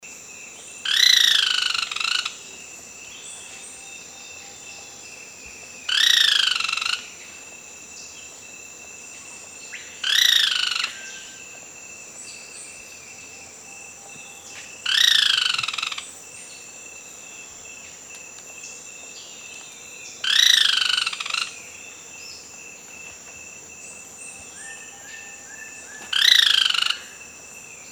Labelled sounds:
White-eyed Tody-Tyrant (Hemitriccus zosterops)
- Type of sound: call, song
- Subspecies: rothschildi
- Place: Trilha do Buritizal - Serra do Viruá - Parque Nacional do Viruá, Brazil
- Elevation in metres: 90
- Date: 2009-08-25 07:00